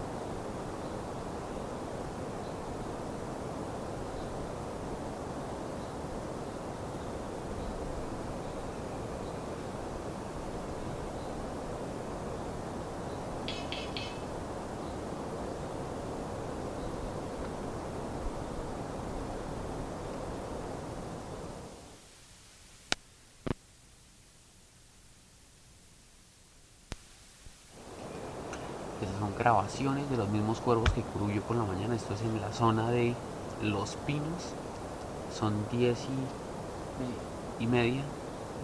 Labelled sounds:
Inca Jay (Cyanocorax yncas)